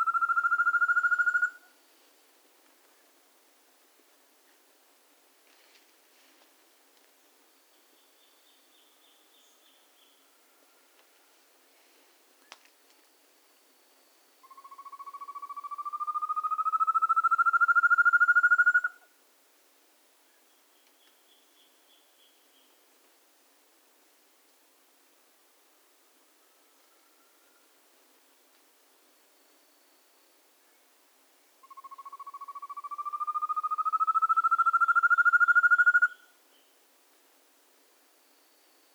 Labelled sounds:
Rufous-tailed Antthrush (Chamaeza ruficauda)
- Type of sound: song